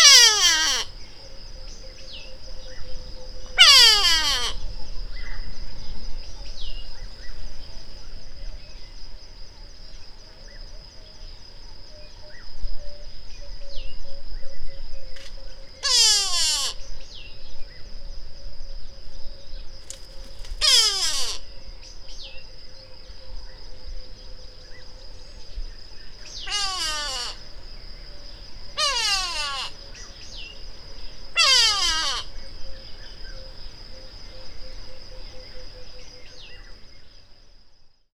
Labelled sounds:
Grey Go-away-bird (Crinifer concolor)
- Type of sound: call